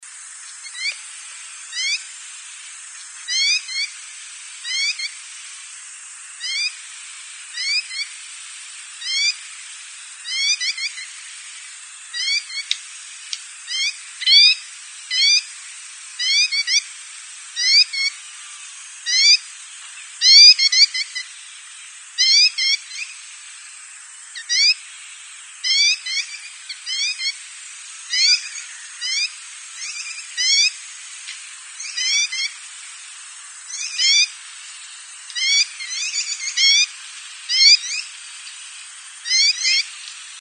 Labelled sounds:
Taita White-eye (Zosterops silvanus)
- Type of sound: call
- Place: Taita Hills, Ngangao Forest, Kenya
- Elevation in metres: 1800
- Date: 2012-01-10